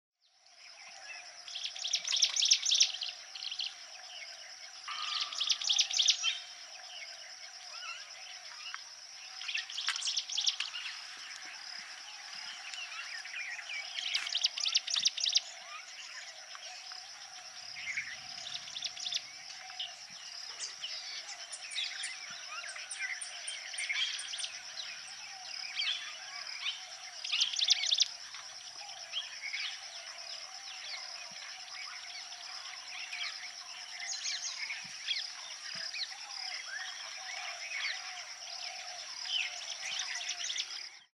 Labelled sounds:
Jungle Prinia (Prinia sylvatica)
- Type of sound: song
- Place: Udawalawa National Park, Sri Lanka
- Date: 2016-03-28 15:00